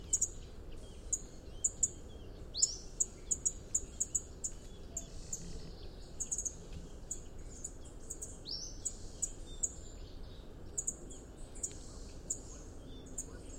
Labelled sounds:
Crescent-chested Warbler (Oreothlypis superciliosa)
- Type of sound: call
- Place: Mex DF entrance Desierto de los Leones, Mexico
- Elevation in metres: 2900
- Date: 2016-06-18 09:30